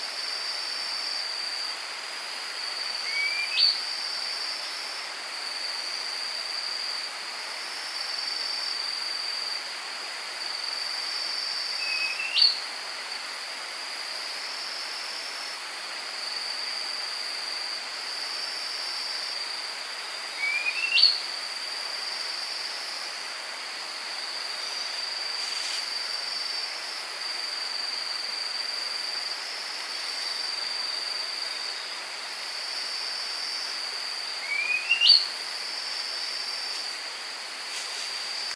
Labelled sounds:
Peruvian Tyrannulet (Zimmerius viridiflavus)
- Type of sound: call